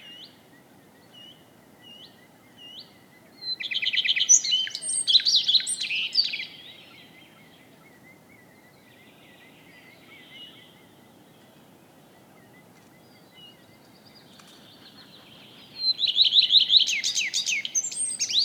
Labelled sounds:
Common Redstart (Phoenicurus phoenicurus)
- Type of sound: song